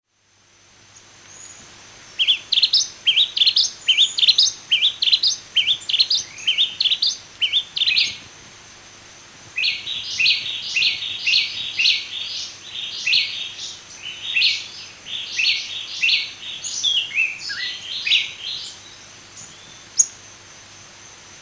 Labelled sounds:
Superciliated Wren (Cantorchilus superciliaris)
- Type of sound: song
- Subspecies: baroni
- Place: El Oro: Carcabon, Arenillas Ecological Reserve, Ecuador
- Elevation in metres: 20
- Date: 2002-08-03 09:20